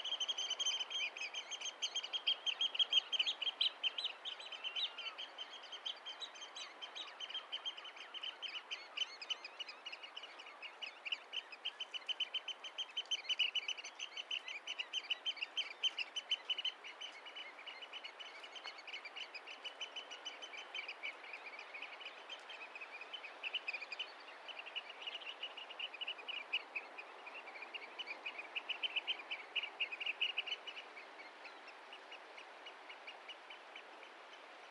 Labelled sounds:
Eurasian Oystercatcher (Haematopus ostralegus)